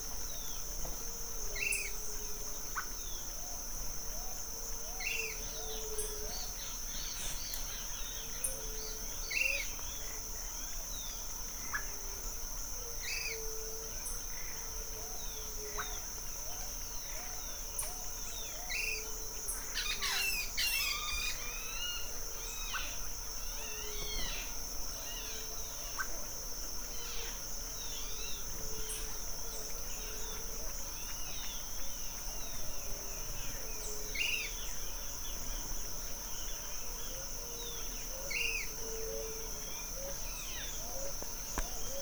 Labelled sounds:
Short-crested Flycatcher (Myiarchus ferox)